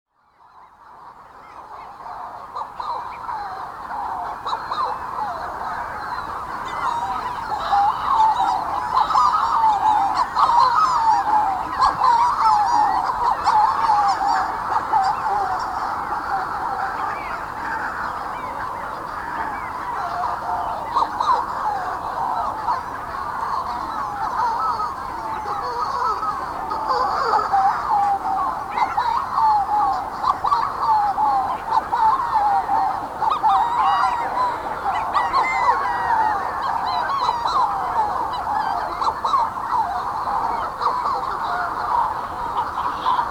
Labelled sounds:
Manx Shearwater (Puffinus puffinus)
- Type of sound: male calling from burrow, group of males
- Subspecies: puffinus
- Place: Skomer, United Kingdom
- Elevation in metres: 0
- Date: 1983-04-29